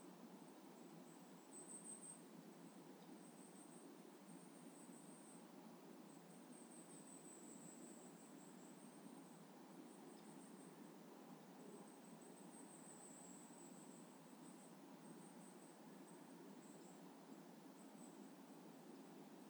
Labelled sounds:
Goldcrest (Regulus regulus)
- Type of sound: call